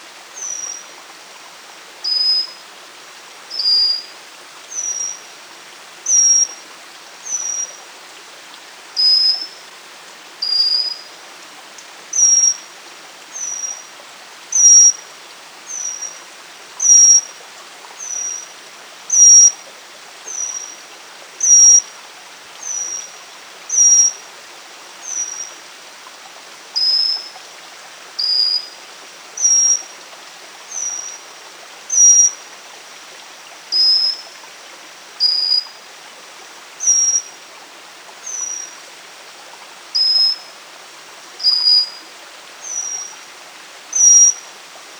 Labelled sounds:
Pygmy Cupwing (Pnoepyga pusilla)
- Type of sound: song
- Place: BUKIT GOLF CIBODAS, Kabupaten Cianjur, Jawa Barat, Indonesia
- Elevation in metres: 1400
- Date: 1997-11-16 15:30